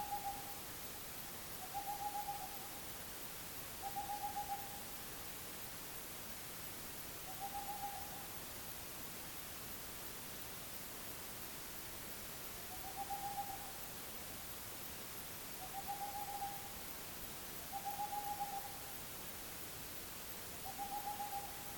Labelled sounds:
Boreal Owl (Aegolius funereus)